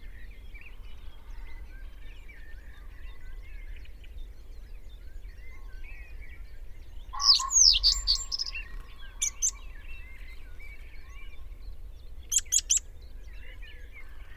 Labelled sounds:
Common Reed Bunting (Emberiza schoeniclus)
- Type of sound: song